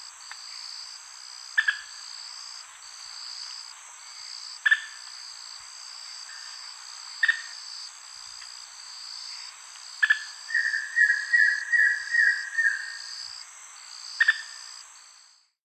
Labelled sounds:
Flammulated Bamboo Tyrant (Hemitriccus flammulatus)
- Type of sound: song